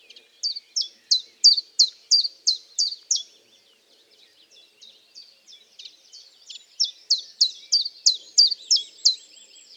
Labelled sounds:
Common Chiffchaff (Phylloscopus collybita)
- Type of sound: song
- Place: Dithmarschen (near Heide), Schleswig-Holstein, Germany
- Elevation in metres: 0
- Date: 2019-06-05 19:15